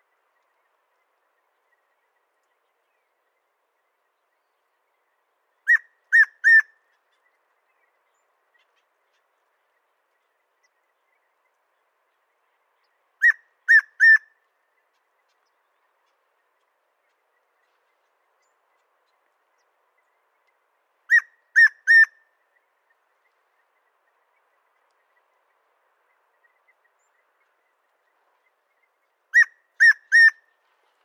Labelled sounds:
Tawny Antpitta (Grallaria quitensis)
- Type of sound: song